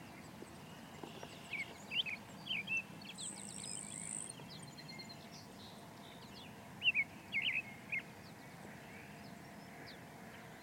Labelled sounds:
Grasshopper Sparrow (Ammodramus savannarum)
- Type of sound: song